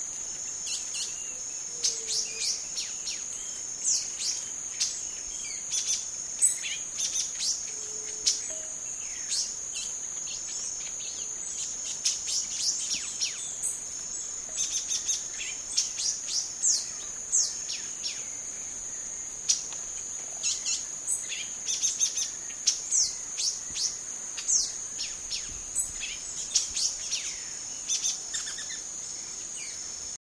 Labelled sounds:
Black-goggled Tanager (Trichothraupis melanops)
- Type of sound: song